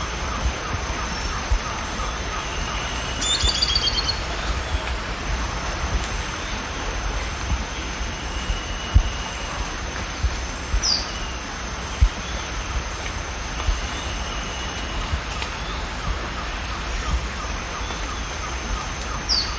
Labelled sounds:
Southern Beardless Tyrannulet (Camptostoma obsoletum)
- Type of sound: song